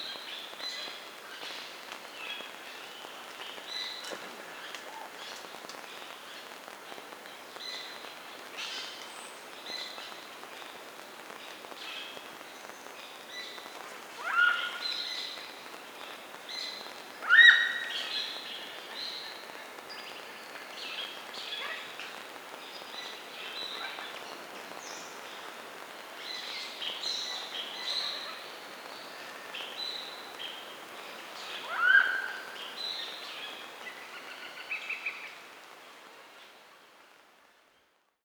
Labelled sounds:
Tickell's Brown Hornbill (Anorrhinus tickelli)
- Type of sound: call